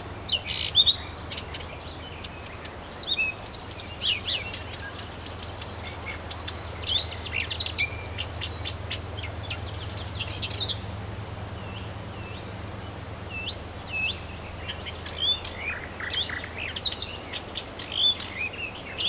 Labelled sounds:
Blyth's Reed Warbler (Acrocephalus dumetorum)
- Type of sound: song